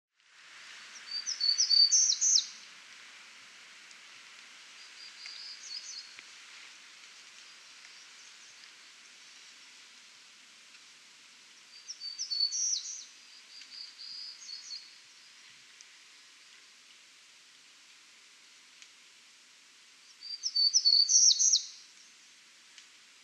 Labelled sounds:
Townsend's Warbler (Setophaga townsendi)
- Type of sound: song
- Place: Crow Creek road, Anchorage, Alaska, United States
- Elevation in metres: 90
- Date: 2016-06-03 10:30